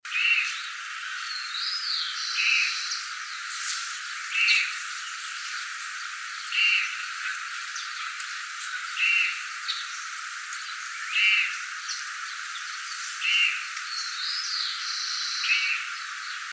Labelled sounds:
Suiriri Flycatcher (Suiriri suiriri)
- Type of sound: call
- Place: Reserva Ecologica Costanera Sur, Buenos Aires, Argentina
- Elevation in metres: 10
- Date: 2015-10-03 08:30